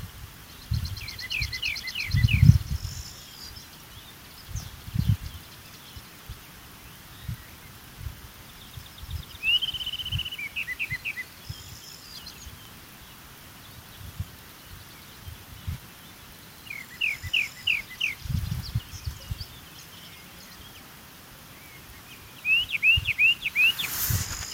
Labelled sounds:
Western Orphean Warbler (Curruca hortensis)
- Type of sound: song
- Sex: male
- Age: adult
- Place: L'Aquila, Provincia dell'Aquila, Abruzzo, Italy
- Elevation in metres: 1300
- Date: 2020-06-11 07:00